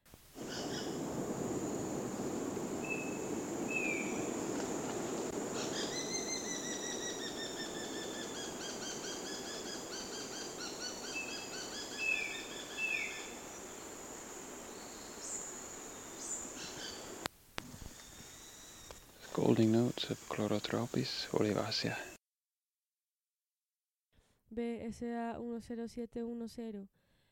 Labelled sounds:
Lemon-spectacled Tanager (Chlorothraupis olivacea)